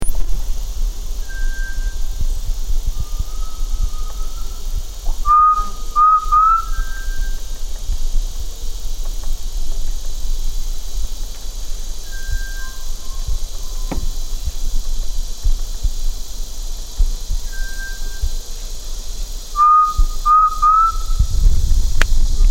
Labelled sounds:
Undulated Tinamou (Crypturellus undulatus)
- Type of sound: song
- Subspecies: vermiculatus
- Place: Estação de Pesquisa do Canguçu - Pium - Tocantins State, Brazil
- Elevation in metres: 180
- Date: 2009-11-06 08:30